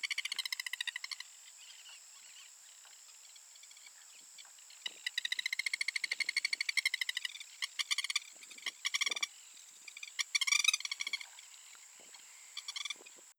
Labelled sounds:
Long-toed Lapwing (Vanellus crassirostris)
- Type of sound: call
- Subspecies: crassirostris
- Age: adult
- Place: Near Ol Tukai, Amboseli National Park, Kajiado County, Kenya
- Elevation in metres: 1100
- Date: 2017-04-20 08:10
- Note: Bird moving around swamp, flies away. Recording extracted from camera video. Volume adjusted and high pass filter applied to reduce camera noise using Audacity